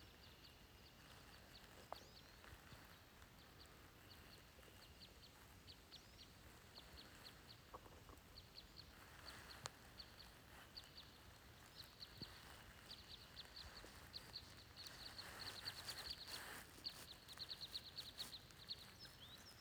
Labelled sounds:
Red Crossbill (Loxia curvirostra)
- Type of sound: flight call